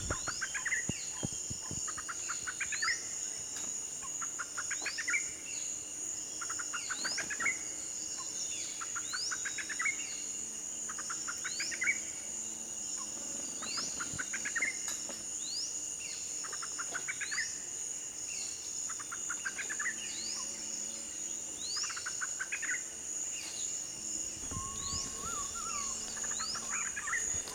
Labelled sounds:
Little Greenbul (Eurillas virens)
- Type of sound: song
- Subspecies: erythroptera
- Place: Aboabo, Kakum National Park, Ghana
- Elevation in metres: 100
- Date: 2021-11-05 08:00